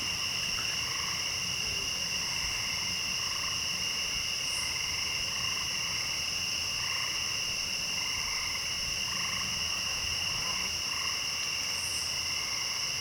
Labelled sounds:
Barred Owl (Strix varia)
- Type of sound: call